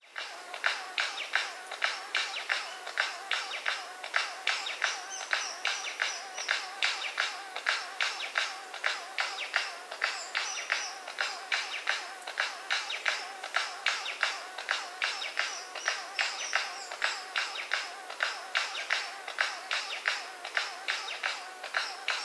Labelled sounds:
Superb Lyrebird (Menura novaehollandiae)
- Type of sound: song
- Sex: male
- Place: Mount Kuring-gai, New South Wales, Australia
- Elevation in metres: 20
- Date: 2013-07-02 14:00
- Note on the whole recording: Singing male, accompanying two females. Very confiding (that is, they didn't seem to care about us at all). On this recording, the bird was apparently into techno music. Same bird as XC217893 and XC217894. Recording modified; high-pass filtering, noise removal